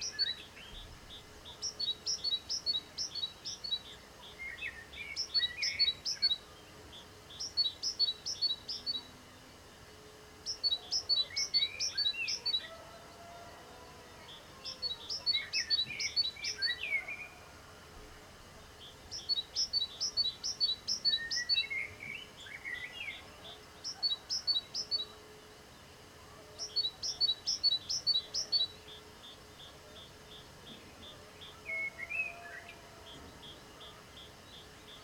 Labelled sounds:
Great Tit (Parus major)
- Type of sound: song